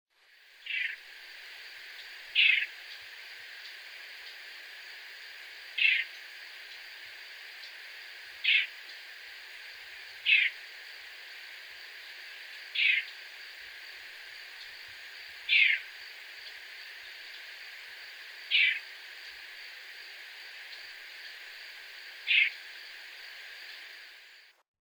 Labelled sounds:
Bar-winged Oriole (Icterus maculialatus)
- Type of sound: call
- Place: Morazan, El Salvador
- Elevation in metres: 1400
- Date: 2013-11-02